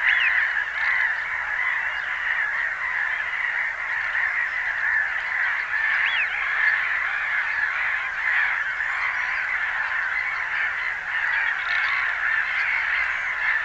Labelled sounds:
Garganey (Spatula querquedula)